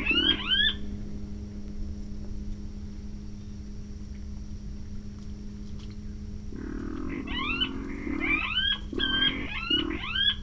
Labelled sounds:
Blackish Rail (Pardirallus nigricans)
- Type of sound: song